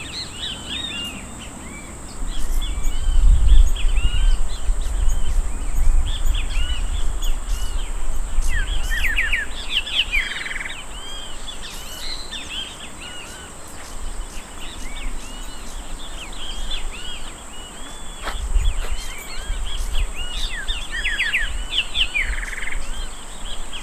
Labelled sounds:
Blue-grey Saltator (Saltator coerulescens)
- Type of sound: song